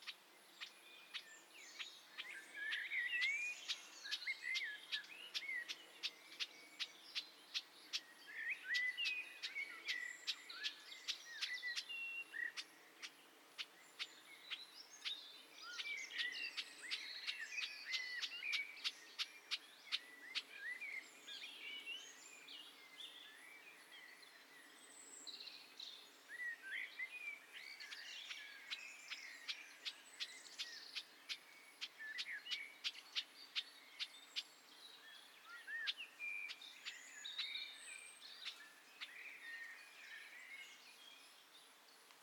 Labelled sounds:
Garden Warbler (Sylvia borin)
- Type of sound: alarm call
- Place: Arrondissement de Cherbourg (near Théville), Manche, Normandie, France
- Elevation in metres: 70
- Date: 2022-05-03 18:00